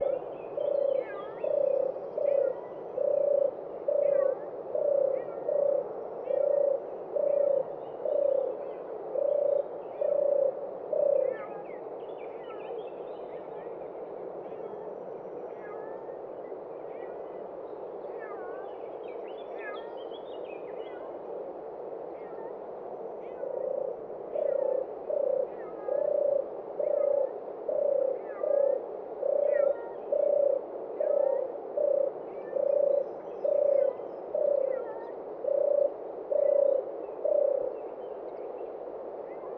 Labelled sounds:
European Turtle Dove (Streptopelia turtur)
- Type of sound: song
- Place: Galez, Hautes-Pyrénées, Occitanie, France
- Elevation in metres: 480
- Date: 2020-07-19 07:39